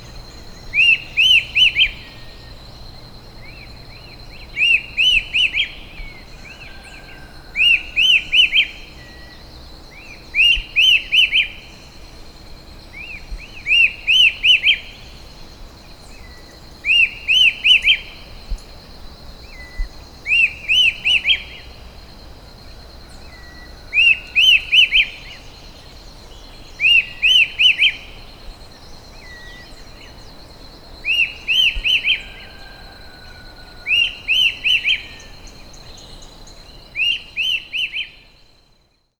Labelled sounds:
Rufous-tailed Attila (Attila phoenicurus)
- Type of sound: song